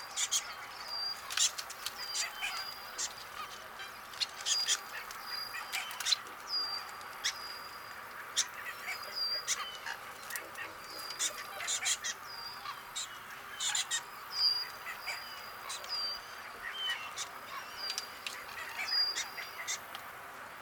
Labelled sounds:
Red-winged Blackbird (Agelaius phoeniceus)
- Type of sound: begging call